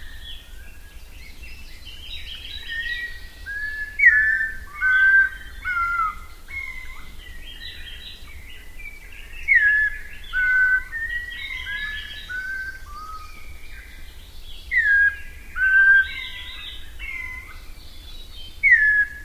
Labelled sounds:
Spotted Laughingthrush (Ianthocincla ocellata)
- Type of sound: song